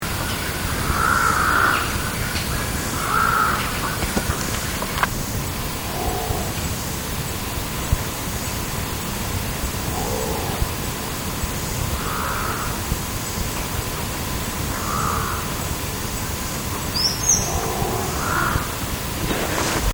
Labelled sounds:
Elegant Imperial Pigeon (Ducula concinna)
- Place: Taman Anggrek, Kai Kecil, Indonesia
- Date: 1994-04-25 7:45